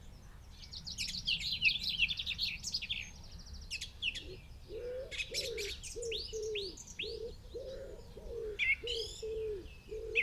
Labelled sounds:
Song Thrush (Turdus philomelos)
- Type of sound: song